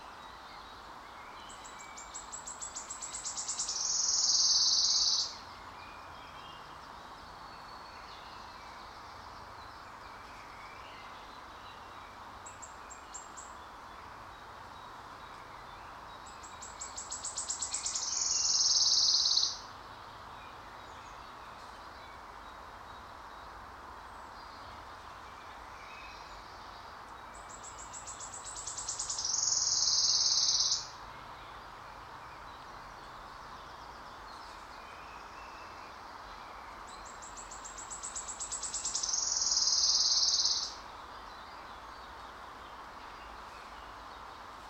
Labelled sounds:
Wood Warbler (Phylloscopus sibilatrix)
- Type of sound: song